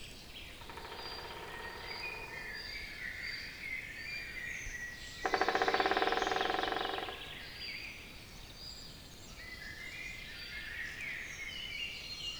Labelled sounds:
White-backed Woodpecker (Dendrocopos leucotos)
- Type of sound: drumming
- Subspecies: leucotos
- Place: Nagyoroszi, Rétság District, Nógrád County, Hungary
- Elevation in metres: 440
- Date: 2014-05-01 05:30